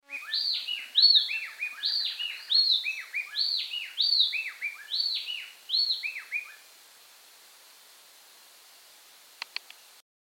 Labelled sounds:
Moustached Wren (Pheugopedius genibarbis)
- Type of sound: song
- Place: Belo Oriente, Minas Gerais, Brazil
- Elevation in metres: 260
- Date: 2014-03-15 10:00